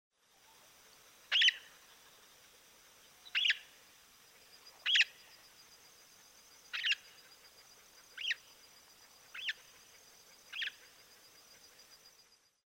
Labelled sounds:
Scaly-headed Parrot (Pionus maximiliani)
- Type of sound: call
- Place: Lagunas del Cielo, Serrania de Acambuco, Tartagal, Salta, Argentina